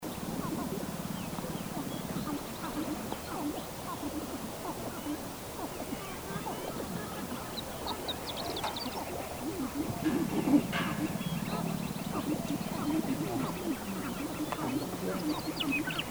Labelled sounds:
Sharp-tailed Grouse (Tympanuchus phasianellus)
- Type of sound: display at lek
- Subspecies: columbianus
- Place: Hayden, CO, about 15 km N, United States
- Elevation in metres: 2150
- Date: 2009-04-19 07:50
- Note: Display from lek with 10-12 birds out in agricultural field. More distant than other lek recorded (over about 100 m), so poorer quality, but more 'gobbling' sounds audible